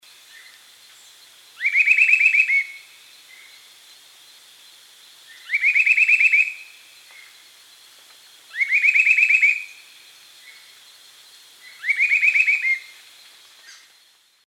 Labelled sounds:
Grey-hooded Attila (Attila rufus)
- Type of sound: call
- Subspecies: rufus
- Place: Boraceia Biological Station, SP state, Brazil
- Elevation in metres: 825
- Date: 2000-05-31 16:48
- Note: Montane forest. This is Call A in our DVD-ROM 'Birds of Brazil'